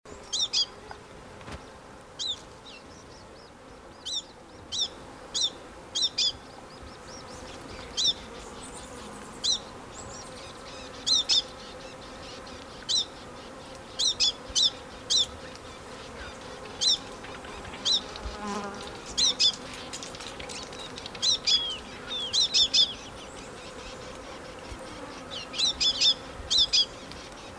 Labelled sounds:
Hooded Siskin (Spinus magellanicus)
- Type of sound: call
- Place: Bosque Cachil, Peru
- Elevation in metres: 2500
- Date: 2010-07-20 07:50